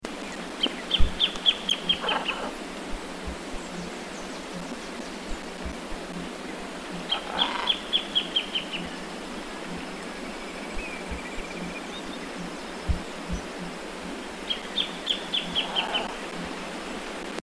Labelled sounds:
Greater Thornbird (Phacellodomus ruber)
- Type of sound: song
- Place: Água Clara, Mato Grosso do Sul, Brazil
- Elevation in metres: 320
- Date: 2011-11-19 07:00